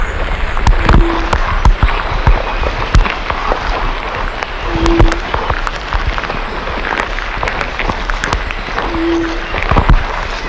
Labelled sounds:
White-throated Quail-Dove (Zentrygon frenata)
- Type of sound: song
- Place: Parque Nacional Podocarpus, sector Cajanuma, Loja, Ecuador
- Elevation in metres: 3500
- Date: 1996-11-15